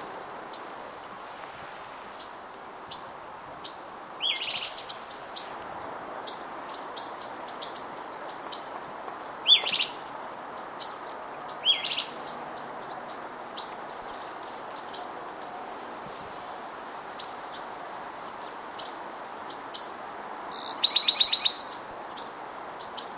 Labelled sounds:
Oak Titmouse (Baeolophus inornatus)